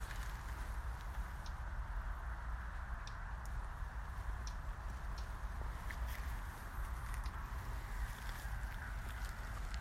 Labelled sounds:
Dusky Warbler (Phylloscopus fuscatus)
- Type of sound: call
- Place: Malmö, Malmö Municipality, Skåne län, Sweden
- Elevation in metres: 2
- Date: 2021-11-26 15:00